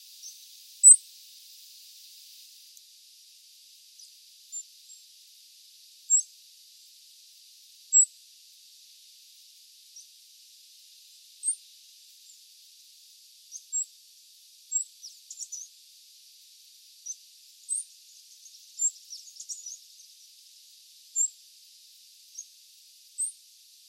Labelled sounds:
Cochabamba Mountain Finch (Poospiza garleppi)
- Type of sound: call
- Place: Quillacollo, Cochabamba, Bolivia
- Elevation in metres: 3700
- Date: 2015-05-07 08:30